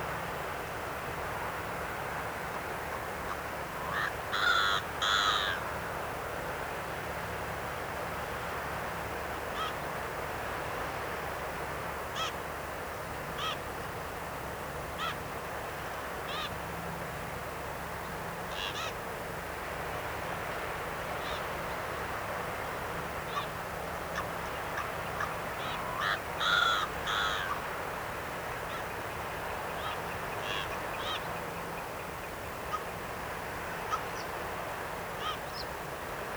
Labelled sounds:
Slender-billed Gull (Chroicocephalus genei)